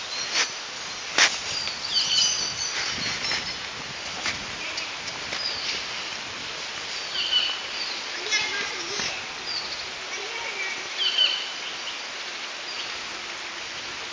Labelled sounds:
Eurasian Golden Oriole (Oriolus oriolus)
- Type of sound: call